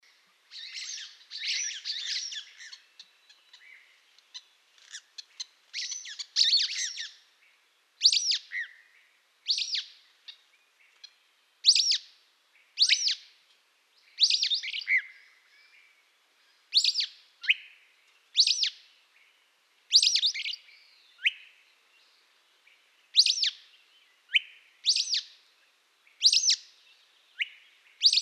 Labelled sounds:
Sulphur-bellied Flycatcher (Myiodynastes luteiventris)
- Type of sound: call, interaction calls
- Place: Cave Creek Canyon, Main Fork, Chiricahua Mountains, Cochise County, Arizona, United States
- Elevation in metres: 1500
- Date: 2015-06-19 05:48